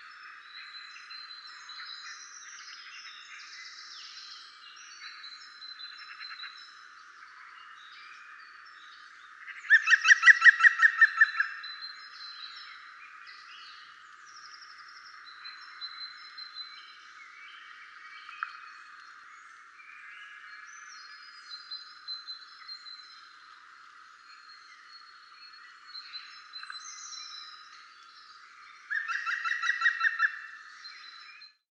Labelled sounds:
European Green Woodpecker (Picus viridis)
- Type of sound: song